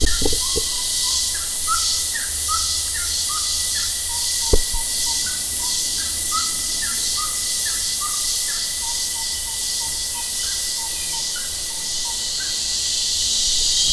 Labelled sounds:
Grey-cowled Wood Rail (Aramides cajaneus)
- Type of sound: song
- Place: Sonsón, Antioquia, Colombia
- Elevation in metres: 340
- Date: 2020-02-04 17:00